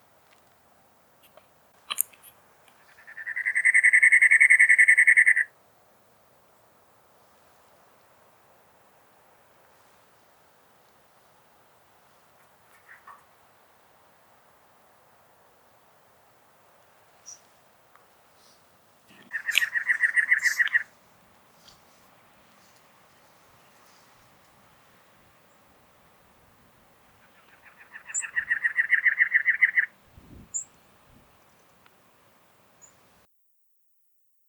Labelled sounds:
Cactus Wren (Campylorhynchus brunneicapillus)
- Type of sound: call, song
- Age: adult
- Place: Division Creek (near Big Pine), Inyo County, California, United States
- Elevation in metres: 1600
- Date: 2020-12-27 09:30